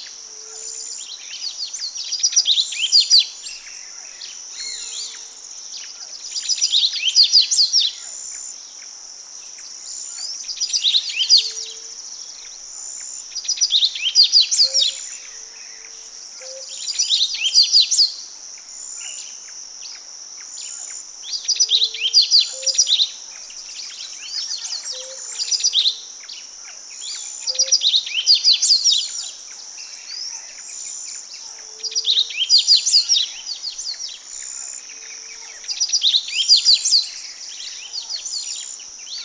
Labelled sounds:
Yellow-bellied Seedeater (Sporophila nigricollis)
- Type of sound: canto